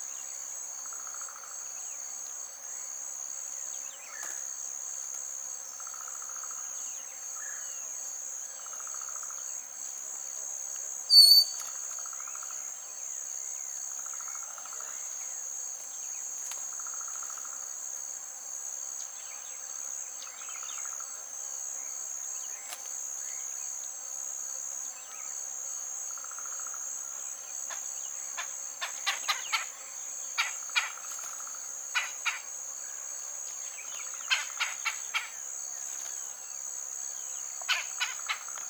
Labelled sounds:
Brown-headed Cowbird (Molothrus ater)